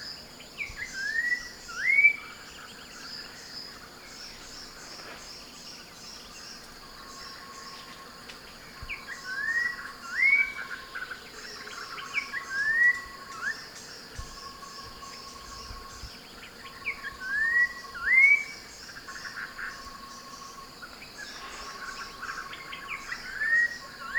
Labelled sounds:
Tanzanian Illadopsis (Illadopsis distans)
- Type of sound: song